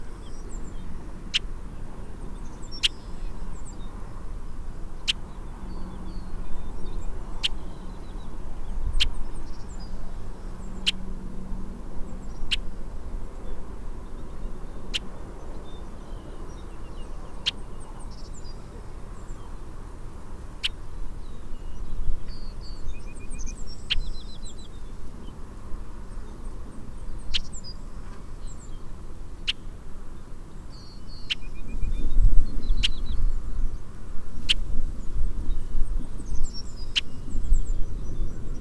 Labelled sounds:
Red-winged Blackbird (Agelaius phoeniceus)
- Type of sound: call
- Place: Nevado de Toluca, México, Mexico
- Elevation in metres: 4000
- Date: 2013-07-10 11:00
- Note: Recorded with Edirol R09 et Parabole Telinga mono - Normalized with Audacity. Mexico, Toluca le 10 juillet 2013. Call